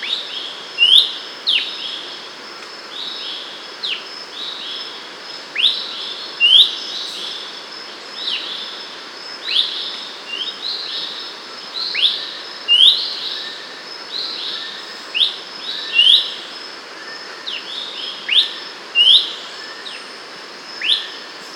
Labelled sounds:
Horsfield's Babbler (Malacocincla sepiaria)
- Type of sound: song